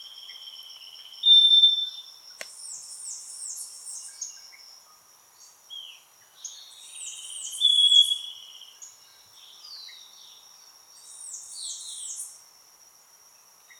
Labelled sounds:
Southern Nightingale-Wren (Microcerculus marginatus)
- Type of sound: song
- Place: Colibri Trail, Rio Ayampe Reserve, Manabí Province, Ecuador
- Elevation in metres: 30
- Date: 2021-12-29 09:00